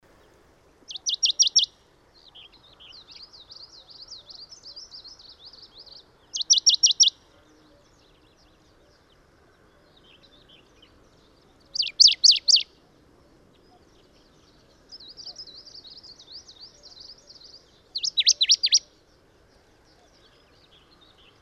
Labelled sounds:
Dusky Warbler (Phylloscopus fuscatus)
- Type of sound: song
- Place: Jalman Meadows, Mongolia
- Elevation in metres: 1700
- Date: 2015-06-23 07:00